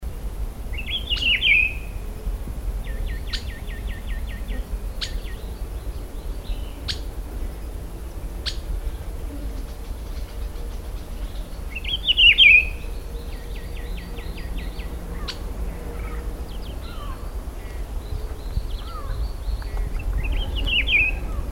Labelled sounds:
Rufous-browed Peppershrike (Cyclarhis gujanensis)
- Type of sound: song
- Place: Santiago del Estero: Destacamento Aybal, PN Copo, Argentina
- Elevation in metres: 160
- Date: 2021-11-13 08:35
- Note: Different individual from previous